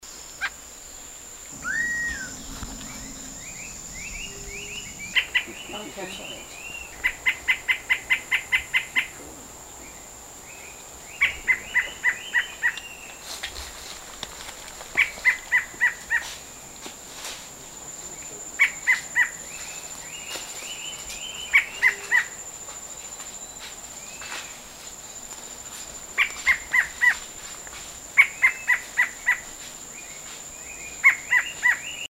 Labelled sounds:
Black-hooded Antshrike (Thamnophilus bridgesi)
- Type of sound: call, song
- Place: Carara National Park, Puntarenas Province, Costa Rica
- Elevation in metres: 20
- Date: 2014-01-19 09:30